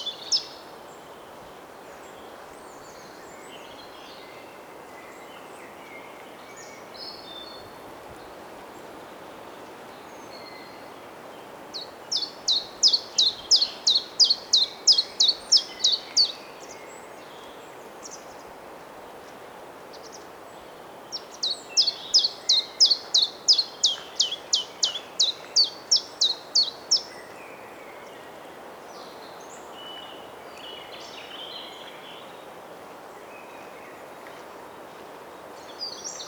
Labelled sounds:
Common Chiffchaff (Phylloscopus collybita)
- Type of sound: song